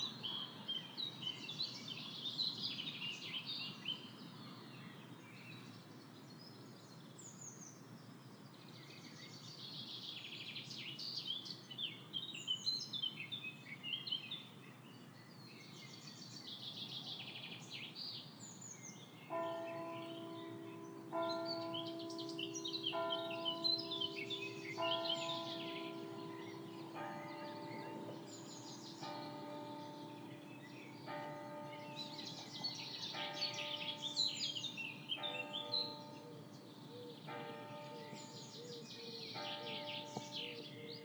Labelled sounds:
Eurasian Blackcap (Sylvia atricapilla)